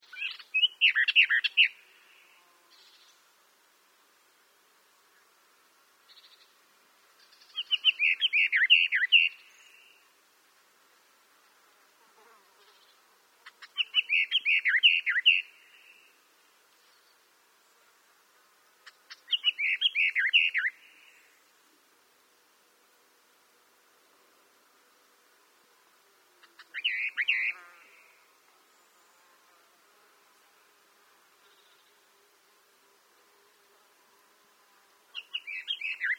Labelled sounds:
Western Orphean Warbler (Curruca hortensis)
- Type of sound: song
- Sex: male
- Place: Garrigues (Bellaguarda), Lleida, Catalonia, Spain
- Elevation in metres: 550
- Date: 2014-06-23 08:42